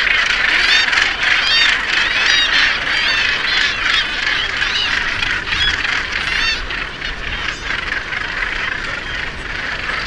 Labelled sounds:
Northern Gannet (Morus bassanus)